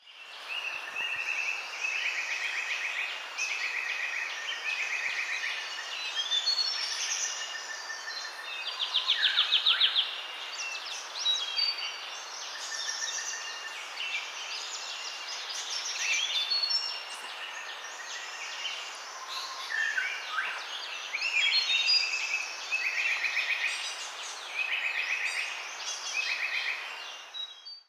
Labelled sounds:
Blyth's Paradise Flycatcher (Terpsiphone affinis)
- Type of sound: song
- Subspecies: indochinensis
- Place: Nam Kat Yorla Pa (waterfall road), Oudomxay, Laos
- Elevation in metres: 800
- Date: 2021-03-08 07:00